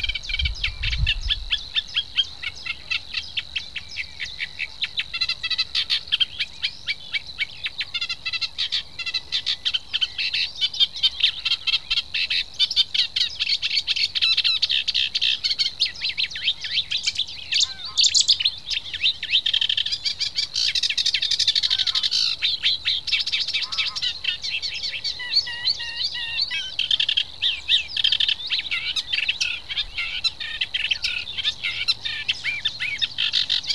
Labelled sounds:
Eurasian Reed Warbler (Acrocephalus scirpaceus)
- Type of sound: song